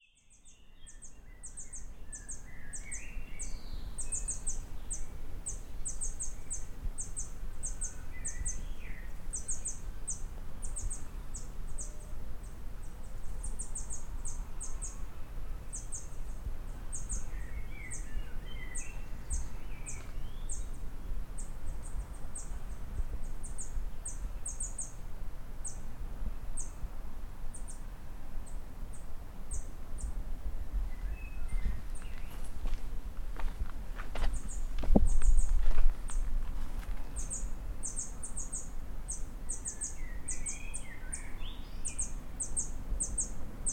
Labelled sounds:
Goldcrest (Regulus regulus)
- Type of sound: call
- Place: Lagoa da Furnas, Azores, Portugal
- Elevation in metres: 280
- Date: 2022-08-01 17:30